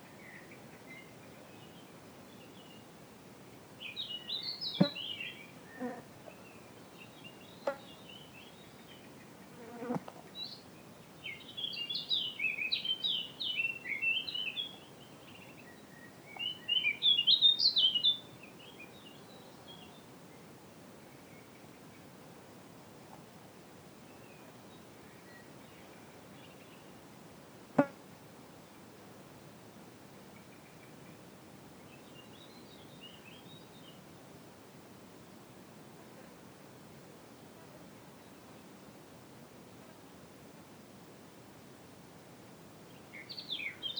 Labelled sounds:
Eurasian Blackcap (Sylvia atricapilla)